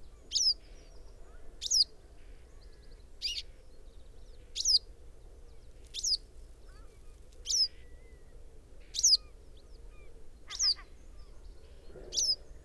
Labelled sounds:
Western Yellow Wagtail (Motacilla flava)